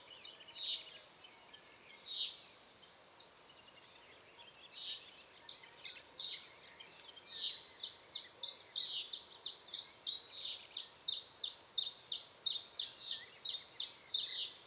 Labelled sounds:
Common Chiffchaff (Phylloscopus collybita)
- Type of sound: song